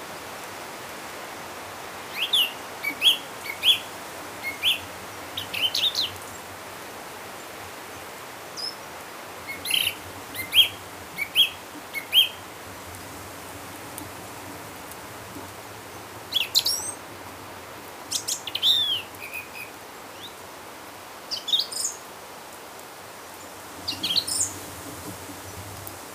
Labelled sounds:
Song Thrush (Turdus philomelos)
- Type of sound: song